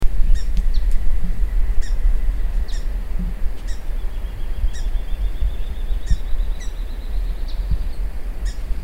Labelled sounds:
Brazilian Ruby (Clytolaema rubricauda)
- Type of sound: song
- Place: APA Capivari Monos, São Paulo, SP, Brazil
- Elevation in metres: 700
- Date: 2012-01-04 10:30
- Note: FNJV 30205